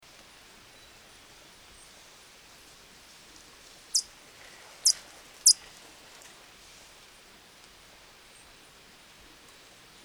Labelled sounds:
Glowing Puffleg (Eriocnemis vestita)
- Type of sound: call
- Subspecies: smaragdinipectus
- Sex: female
- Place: Acanama, Loja, Ecuador
- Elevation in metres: 3200
- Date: 2013-02-02 09:30
- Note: calls from a female bird mobbing an Andean Pygmy-Owl, perched high in a tall tree in temperate forest